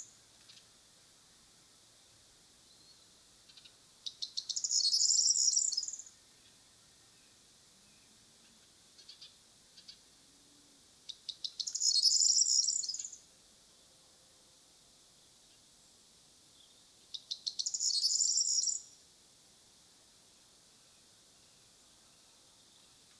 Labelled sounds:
Corn Bunting (Emberiza calandra)
- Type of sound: song